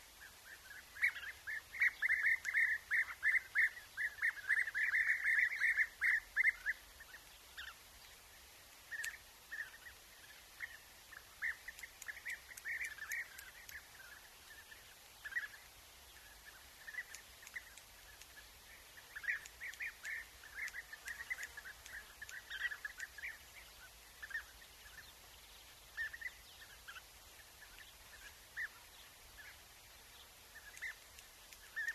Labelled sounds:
European Bee-eater (Merops apiaster)